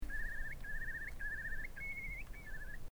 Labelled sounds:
Eurasian Curlew (Numenius arquata)
- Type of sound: flight call
- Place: Burravoe, Shetland Islands, Scotland, United Kingdom
- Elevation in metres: 40
- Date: 2021-12-10 13:00
- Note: Calls from bird flying to land in marshy area near loch